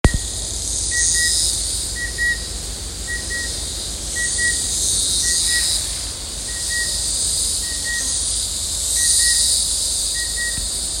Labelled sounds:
Chestnut-winged Cuckoo (Clamator coromandus)
- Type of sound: song
- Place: Hong Kong, Sai Kung District, New Territories, China
- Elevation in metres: 120
- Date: 2022-04-22 10:00
- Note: -Cannot saw it -recorded in woodland